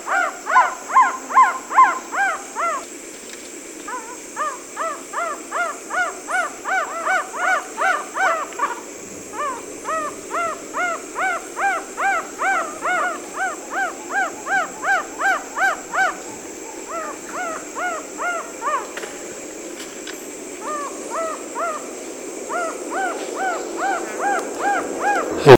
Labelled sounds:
Black-tailed Trogon (Trogon melanurus)
- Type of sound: song